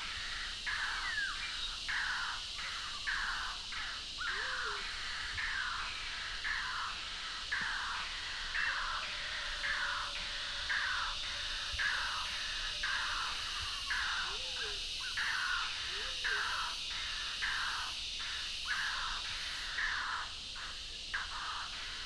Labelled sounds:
Plain Bush-hen (Amaurornis olivacea)
- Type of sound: song